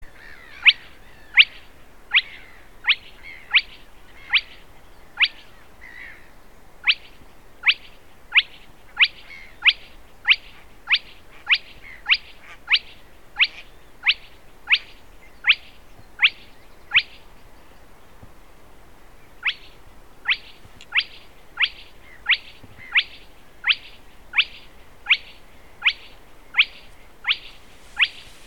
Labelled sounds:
Spotted Crake (Porzana porzana)
- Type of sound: song
- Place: Groene Jonker, Zevenhoven, Zuid-Holland, Netherlands
- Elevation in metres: 0
- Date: 2009-06-17 06:55